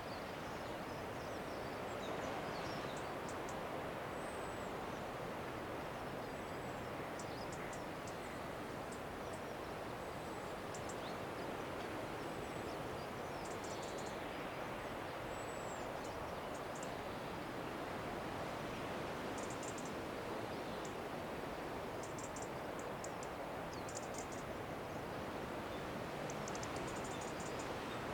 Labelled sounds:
Eurasian Wren (Troglodytes troglodytes)
- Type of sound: song